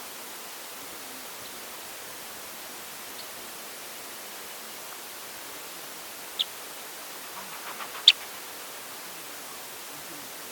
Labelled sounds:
Oriental Plover (Charadrius veredus)
- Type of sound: flight call
- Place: Buir Nuur (SW), Khalkhgol, Dornod, Mongolia
- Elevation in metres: 600
- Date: 2019-07-16 00:00